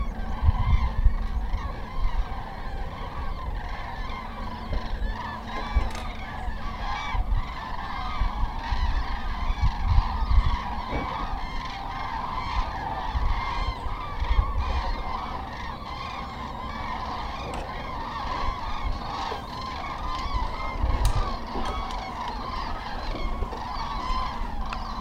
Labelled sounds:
Common Crane (Grus grus)
- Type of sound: call
- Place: Réserve Naturelle Nationale du Marais d'Orx (near Labenne), Landes, Nouvelle-Aquitaine, France
- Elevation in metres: 10
- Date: 2015-10-31 13:07